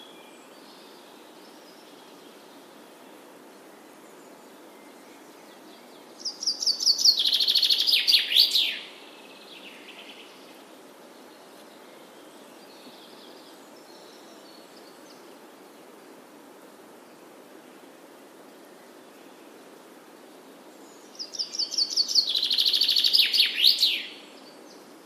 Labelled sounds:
Common Chaffinch (Fringilla coelebs)
- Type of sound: song